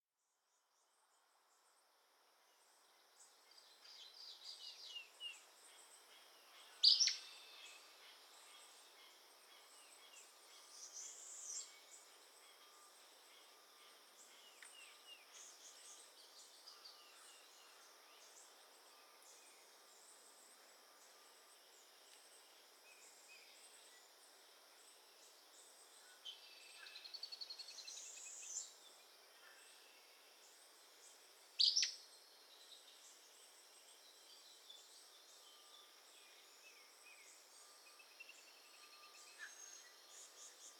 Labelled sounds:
Acadian Flycatcher (Empidonax virescens)
- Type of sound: call
- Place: Skidaway Island, Chatham County, GA USA, United States
- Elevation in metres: 3
- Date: 2021-05-19 07:30
- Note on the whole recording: The only Empidonax flycatcher to be found on the coastal plain of Georgia during breeding season. Found in wetland areas. This is the first potential breeder in about three years at this location